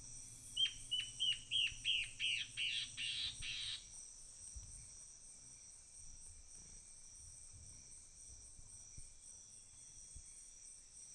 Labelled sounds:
Peruvian Warbling Antbird (Hypocnemis peruviana)
- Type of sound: song